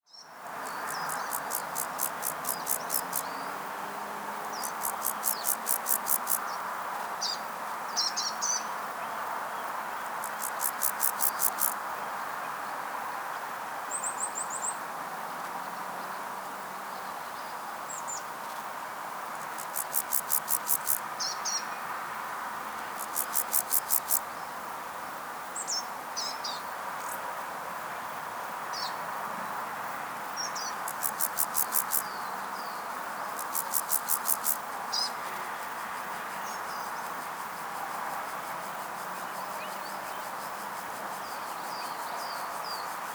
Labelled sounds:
Heath Grasshopper (Chorthippus vagans)
- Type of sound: calling song
- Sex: male
- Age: adult
- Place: Puerto de Navacerrada, Cercedilla, Comunidad de Madrid, Spain
- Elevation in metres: 1800
- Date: 2016-08-13 14:00
- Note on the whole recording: Temperature unknown. High-pass filtered. ? + me66